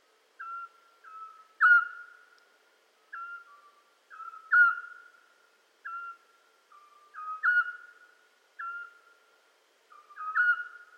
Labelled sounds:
Eurasian Scops Owl (Otus scops)
- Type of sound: call
- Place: Bernalda, Provincia di Matera, Basilicata, Italy
- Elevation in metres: 10
- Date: 2017-07-11 04:00